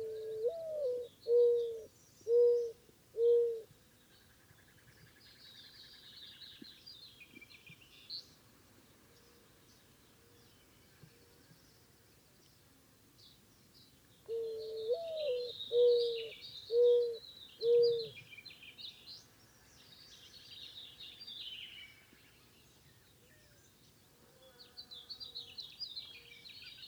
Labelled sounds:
Mourning Dove (Zenaida macroura)
- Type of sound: song